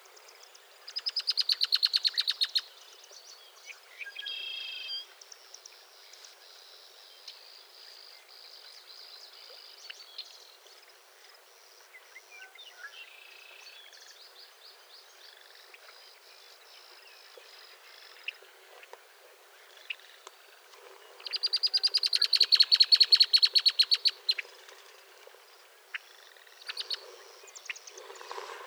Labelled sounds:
Red-winged Blackbird (Agelaius phoeniceus)